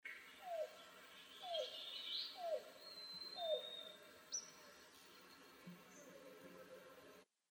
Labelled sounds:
Yellow-billed Cuckoo (Coccyzus americanus)
- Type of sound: song
- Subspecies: occidentalis
- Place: San Bernardino National Wildlife Refuge, Cochise County, Arizona, United States
- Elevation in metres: 1100
- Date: 2013-08-23 09:52